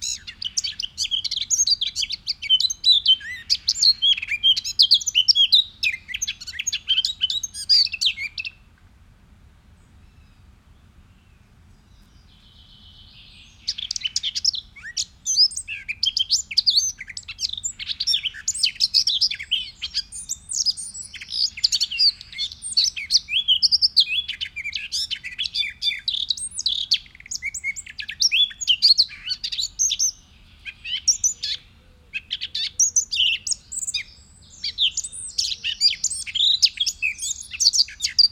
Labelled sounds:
Eurasian Blackcap (Sylvia atricapilla)
- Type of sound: song